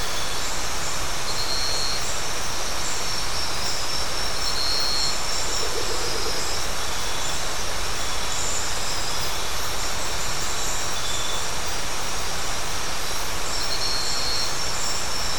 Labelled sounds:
Band-bellied Owl (Pulsatrix melanota)
- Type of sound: song